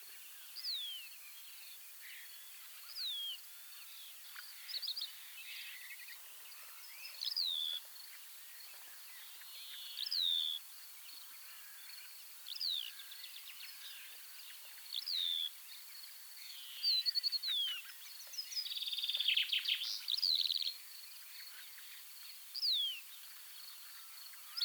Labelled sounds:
Eurasian Skylark (Alauda arvensis)
- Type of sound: call, long series of calls
- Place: Bavaria, Egelsee (near Hofstetten), Landsberg/Lech, Oberbayern, Bayern, Germany
- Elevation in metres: 650
- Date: 2017-06-18 06:09